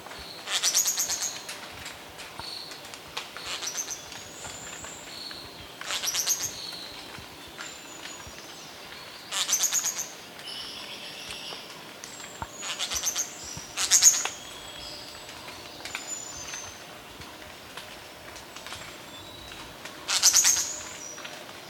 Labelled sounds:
Shiny Whistling Thrush (Myophonus melanurus)
- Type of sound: call
- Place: Mount Kerinci, West Sumatra, Sumatra, Indonesia
- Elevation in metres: 1900
- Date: 2009-09-01